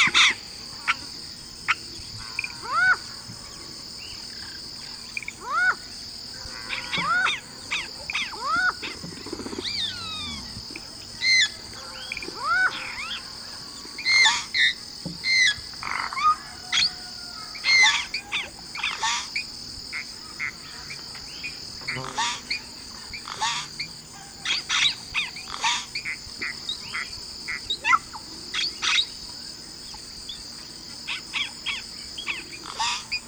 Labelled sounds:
Yellow-rumped Cacique (Cacicus cela)
- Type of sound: call